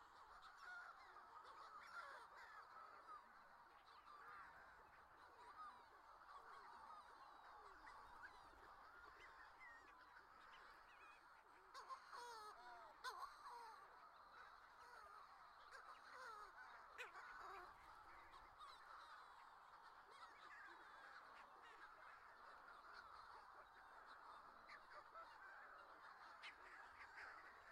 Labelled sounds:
Manx Shearwater (Puffinus puffinus)